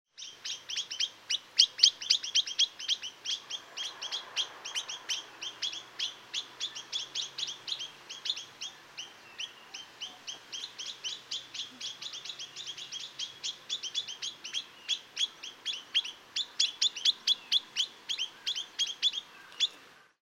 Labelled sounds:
Chinese Nuthatch (Sitta villosa)
- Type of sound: call
- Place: Dongxia forest reserve, NE of Xining, Qinghai, China
- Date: 2019-07-05 12:30